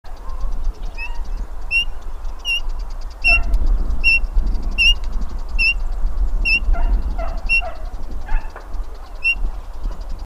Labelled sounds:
Black-winged Kite (Elanus caeruleus)
- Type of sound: call, flight call
- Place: espartinas, sevilla, andalucía, Spain
- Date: 2017-01-07